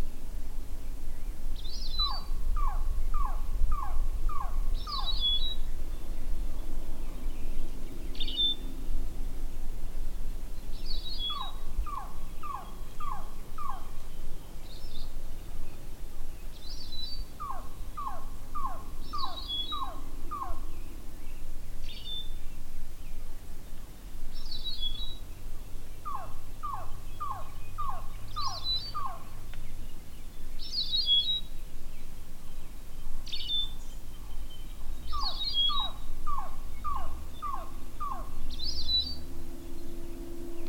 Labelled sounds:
Russet Nightingale-Thrush (Catharus occidentalis)
- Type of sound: song